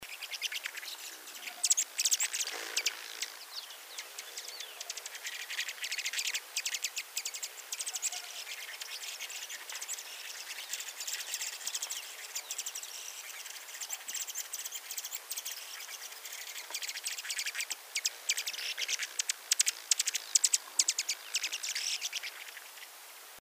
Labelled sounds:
Purple-collared Woodstar (Myrtis fanny)
- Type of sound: call
- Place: Lomas de Lachay, Lima, Peru
- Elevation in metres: 150
- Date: 2010-01-27 12:30
- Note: calls from a young male mobbing a Cactus Canastero